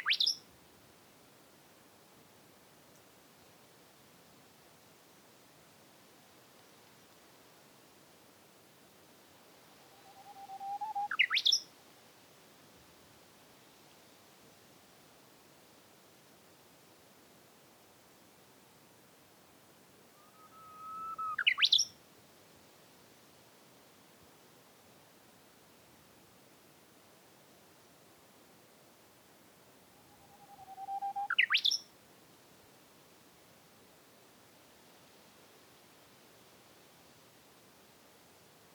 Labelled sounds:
Manchurian Bush Warbler (Horornis canturians)